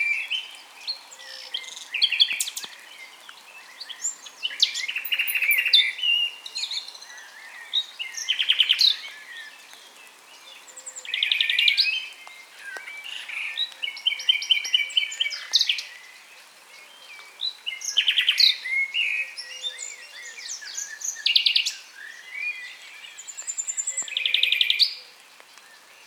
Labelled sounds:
Common Nightingale (Luscinia megarhynchos)
- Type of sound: song